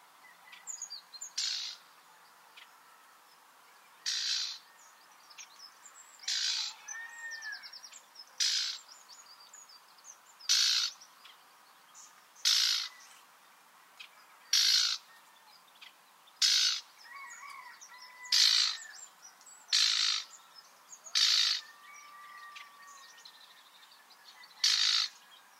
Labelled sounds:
Eurasian Reed Warbler (Acrocephalus scirpaceus)
- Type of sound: call